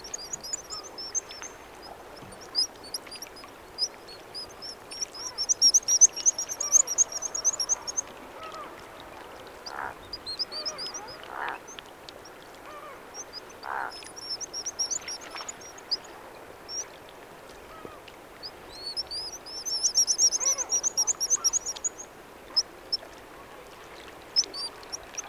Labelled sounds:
Black Guillemot (Cepphus grylle)
- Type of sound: call